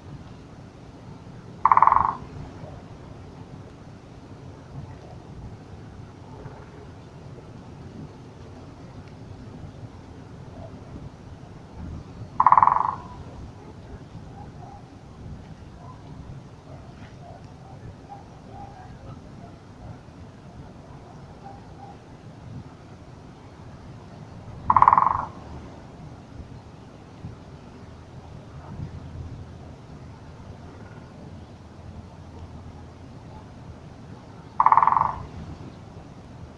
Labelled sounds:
Great Spotted Woodpecker (Dendrocopos major)
- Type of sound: drumming